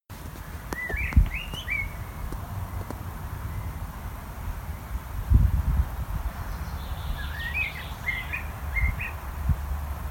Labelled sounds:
Common Blackbird (Turdus merula)
- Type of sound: song
- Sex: male
- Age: adult
- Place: Home, Highland Council, Scotland, United Kingdom
- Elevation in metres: 70
- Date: 2020-04-25 16:30